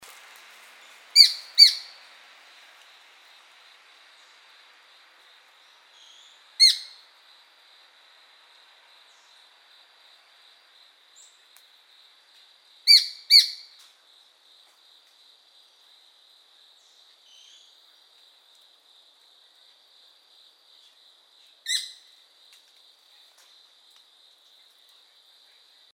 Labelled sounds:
Black-billed Treehunter (Thripadectes melanorhynchus)
- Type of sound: song
- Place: Afluente, San Martin, Peru
- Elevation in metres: 1400
- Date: 2013-06-29 12:00
- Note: Response to playback from a bird drawn across road, rising from 2-4m in dense second growth before vocalizing